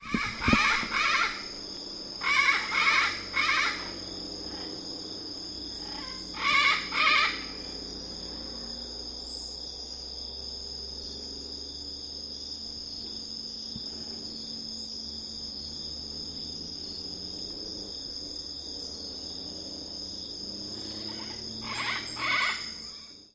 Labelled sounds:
Yellow-naped Amazon (Amazona auropalliata)
- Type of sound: call, flight call
- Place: Grounds of Los Tarrales, Guatemala
- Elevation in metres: 750
- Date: 2018-07-26 07:00
- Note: Small group of at least four calling in early morning along Lagoon trail